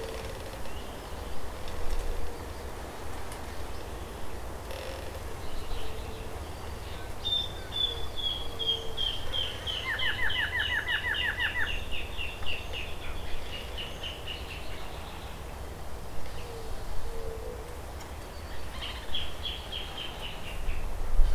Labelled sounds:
Variable Antshrike (Thamnophilus caerulescens)
- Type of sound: song